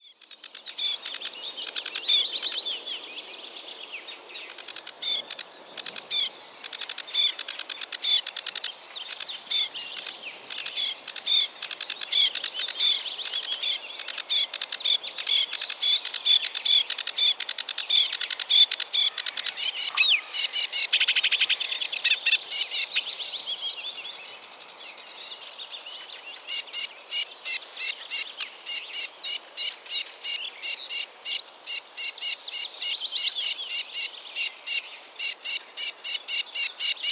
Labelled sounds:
Sedge Warbler (Acrocephalus schoenobaenus)
- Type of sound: song
- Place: Viikki-Vanhankaupunginlahti, Helsinki, Uusimaa, Finland
- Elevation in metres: 0
- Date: 2021-05-16 08:00